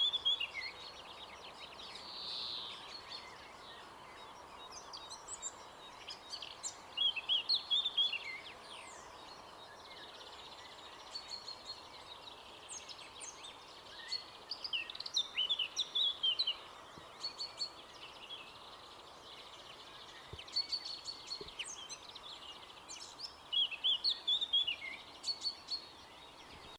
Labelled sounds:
Eurasian Blackcap (Sylvia atricapilla)
- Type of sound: song